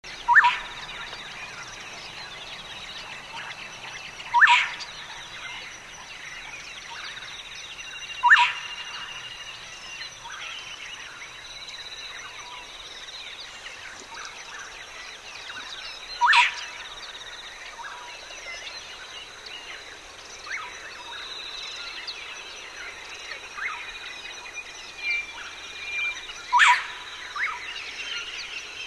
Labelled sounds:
Black-headed Gonolek (Laniarius erythrogaster)
- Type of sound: song
- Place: Lake Mburo National Park, Uganda
- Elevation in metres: 1330
- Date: 2015-09-11 07:15